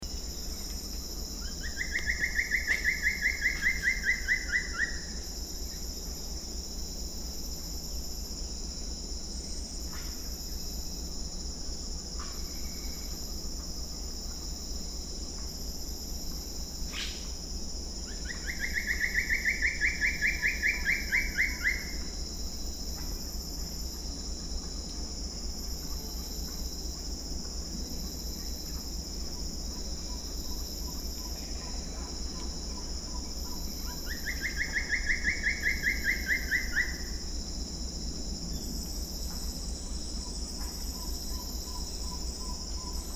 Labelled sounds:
Buff-throated Woodcreeper (Xiphorhynchus guttatus)
- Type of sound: song
- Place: Saracá Taquera National Forest, State of Pará, Brazil
- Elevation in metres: 170
- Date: 2020-10-18 06:30